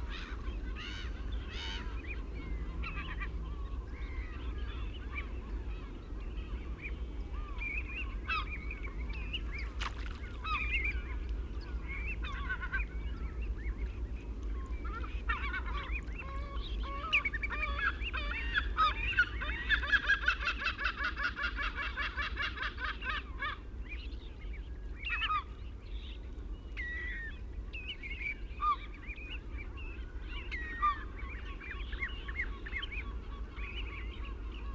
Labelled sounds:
Black-headed Gull (Chroicocephalus ridibundus)
- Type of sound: call